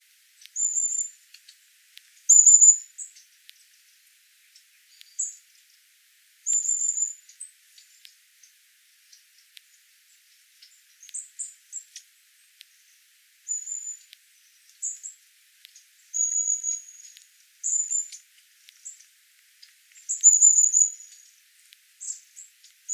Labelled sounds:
Long-tailed Tit (Aegithalos caudatus)
- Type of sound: call
- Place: Nieuwe Kooi, Vlieland, Netherlands
- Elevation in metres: 10
- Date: 2016-10-19 10:00